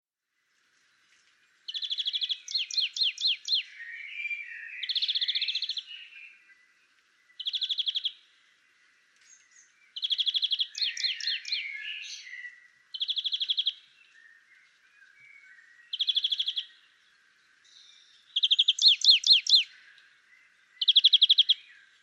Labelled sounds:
European Greenfinch (Chloris chloris)
- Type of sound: song
- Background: (Achtergrond: Merel)
- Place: Merelbeke (tuin), Oost-Vlaanderen, Belgium
- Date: 2007-05-28 18:10